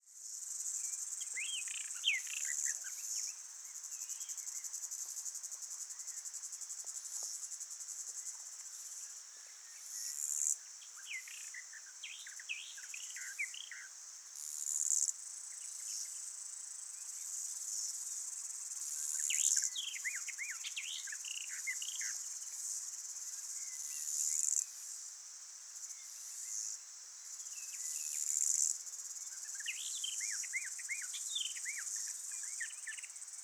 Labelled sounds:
Eastern Orphean Warbler (Curruca crassirostris)
- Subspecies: jerdoni
- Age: adult
- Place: Miron Camp, Dashmandy, Балҷувон, Вилояти Хатлон, Tajikistan
- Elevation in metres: 2400
- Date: 2022-06-14 06:30